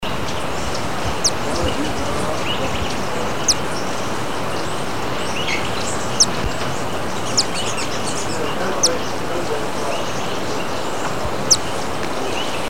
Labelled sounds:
Wire-crested Thorntail (Discosura popelairii)
- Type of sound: call
- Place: Cock-of-the-Rock Lodge, San Pedro, Manu Rd, Cusco dept., Peru
- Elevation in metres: 1500
- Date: 2005-10-18 17:20
- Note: Calls from female foraging at flowers in garden of lodge